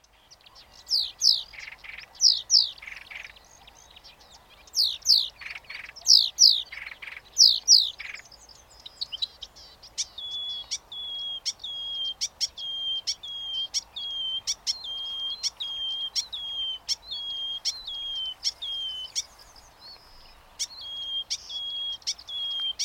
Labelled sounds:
Blyth's Reed Warbler (Acrocephalus dumetorum)
- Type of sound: song